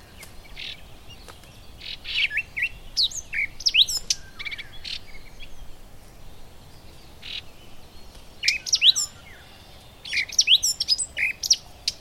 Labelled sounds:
Eurasian Blackcap (Sylvia atricapilla)
- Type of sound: song